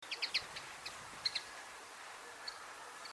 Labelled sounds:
Common Linnet (Linaria cannabina)
- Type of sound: flight call
- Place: Briteiros (Santo Estêvão), Guimarães, Braga, Portugal
- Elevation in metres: 130
- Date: 2019-02-10 15:49